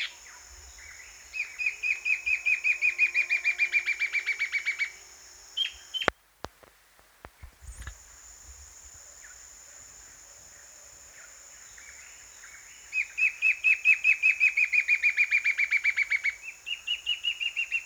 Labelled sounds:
Black-tailed Antbird (Myrmoborus melanurus)
- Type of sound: song